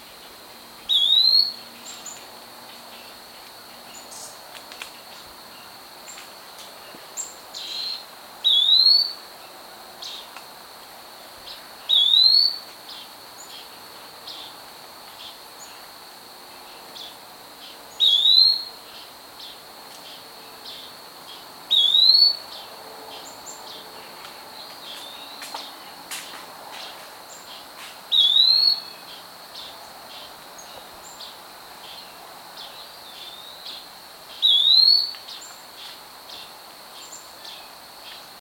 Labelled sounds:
Eastern Wood Pewee (Contopus virens)
- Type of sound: call